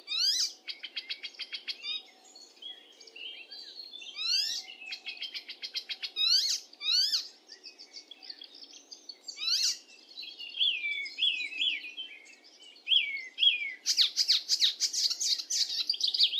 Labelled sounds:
Icterine Warbler (Hippolais icterina)
- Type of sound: song
- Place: Dahme-Spreewald (near Heidesee), Brandenburg, Germany
- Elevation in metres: 40
- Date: 2020-05-23 06:31